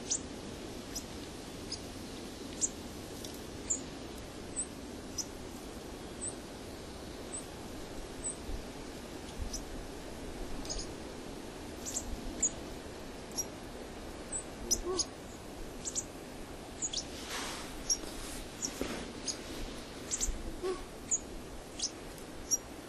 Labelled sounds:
White-crowned Sparrow (Zonotrichia leucophrys)
- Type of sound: call